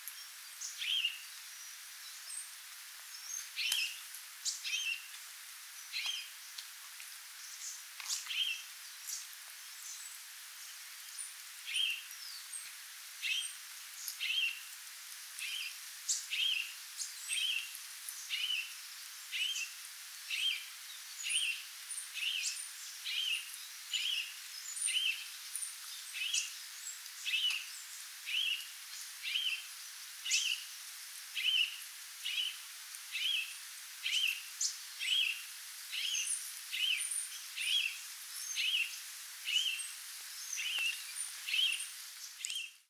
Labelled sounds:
Large Cuckooshrike (Coracina macei)
- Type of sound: call